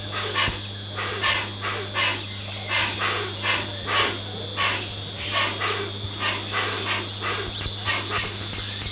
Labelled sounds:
Hoatzin (Opisthocomus hoazin)
- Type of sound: song
- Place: Peru Cocha Cashu Biological Station, Manu National Park, Peru
- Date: 2001-09-24